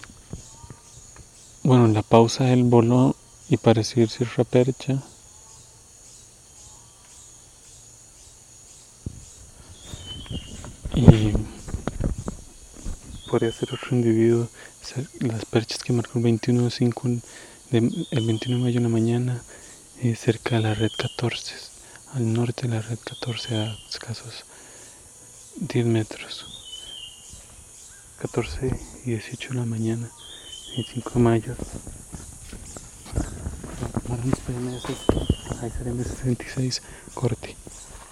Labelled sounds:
Long-billed Hermit (Phaethornis longirostris)
- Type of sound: song